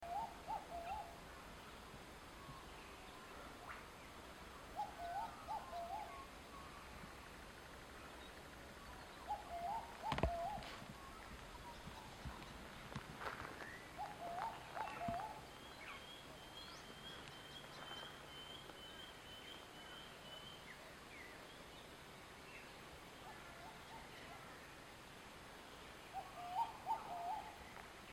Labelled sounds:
Bar-shouldered Dove (Geopelia humeralis)
- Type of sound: call
- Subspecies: humeralis
- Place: Terranora, New South Wales, Australia
- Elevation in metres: 120
- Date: 2014-06-29 08:00
- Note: A bird calling from next to mangroves